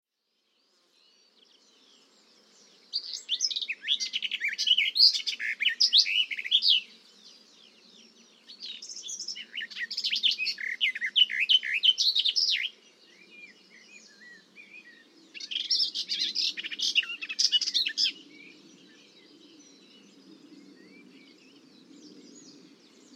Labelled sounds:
Garden Warbler (Sylvia borin)
- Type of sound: song
- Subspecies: borin
- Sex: male
- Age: adult
- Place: Embalse da Fervenza, Brandomil, Zas, Galicia, Spain
- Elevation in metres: 280
- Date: 2023-06-11 12:00
- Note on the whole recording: Singing over 25 minutes inside the riverside willows